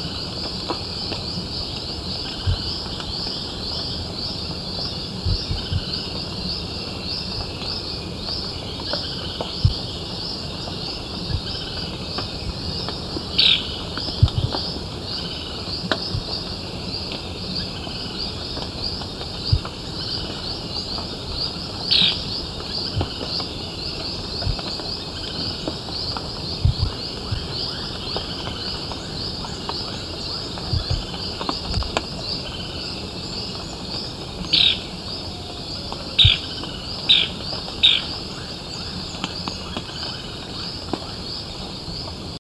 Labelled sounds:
Golden-winged Tody-Flycatcher (Poecilotriccus calopterus)
- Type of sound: song
- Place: Napo: El Para, E of Archidona, Ecuador
- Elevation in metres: 775
- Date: 2002-07-15 07:10